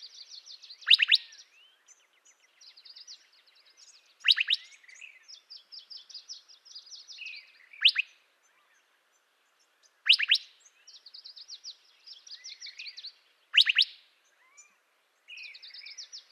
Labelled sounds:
Curve-billed Thrasher (Toxostoma curvirostre)
- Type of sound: call